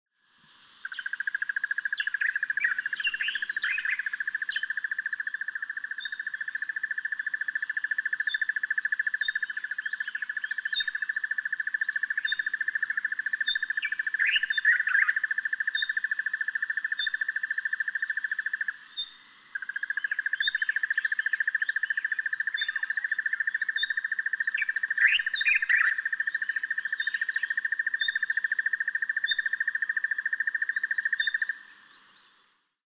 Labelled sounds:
Crested Barbet (Trachyphonus vaillantii)
- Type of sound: song
- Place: Road south of Mbala, Northern Province, Zambia
- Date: 2016-09-16 06:00